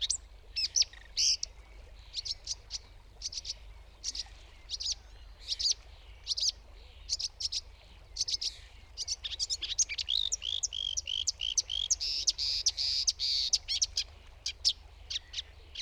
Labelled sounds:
Marsh Warbler (Acrocephalus palustris)
- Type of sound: song